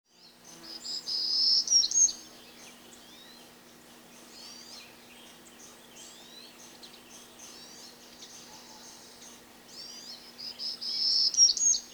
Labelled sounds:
Townsend's Warbler (Setophaga townsendi)
- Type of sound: song
- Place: Knouff Lake, British Columbia, Canada
- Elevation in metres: 1200
- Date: 1992-06-19 07:30